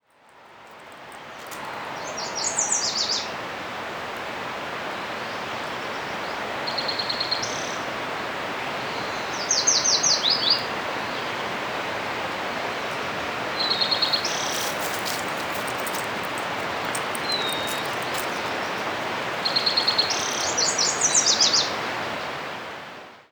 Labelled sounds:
American Yellow Warbler (Setophaga aestiva)
- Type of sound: song
- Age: adult
- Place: Old St Vrain Rd, Boulder Cty, CO, United States
- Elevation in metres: 1700
- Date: 2023-07-10 10:48
- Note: natural vocalization from a cottonwood tree